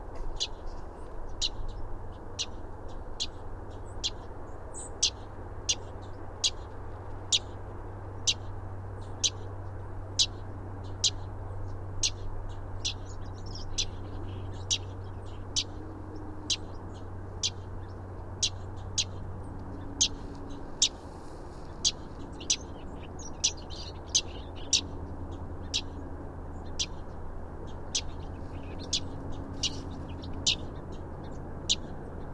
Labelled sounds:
Common Yellowthroat (Geothlypis trichas)
- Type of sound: call
- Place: Colony Farm, Coquitam, British Columbia, Canada
- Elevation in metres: 0
- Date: 2015-09-07 07:30